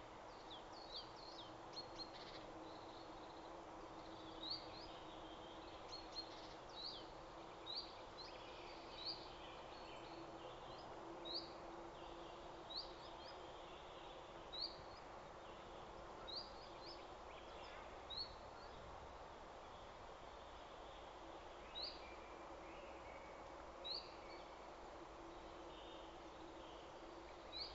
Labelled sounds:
Common Chiffchaff (Phylloscopus collybita)
- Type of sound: call